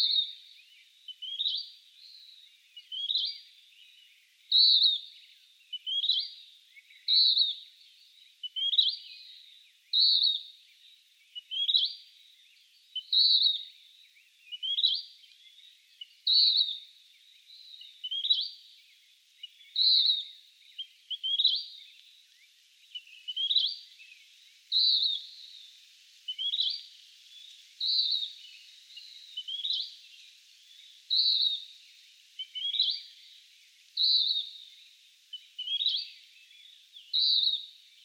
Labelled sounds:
Western Wood Pewee (Contopus sordidulus)
- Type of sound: dawn song